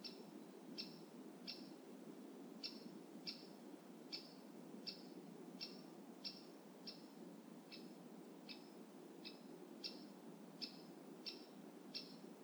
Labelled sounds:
Great Spotted Woodpecker (Dendrocopos major)
- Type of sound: alarm call